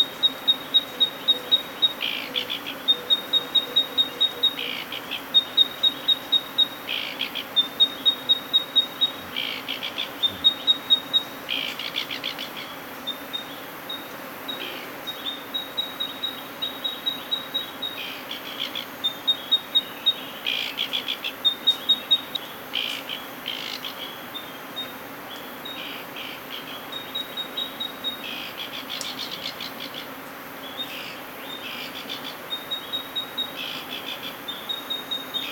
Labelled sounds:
Sharpe's Akalat (Sheppardia sharpei)
- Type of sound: alarm call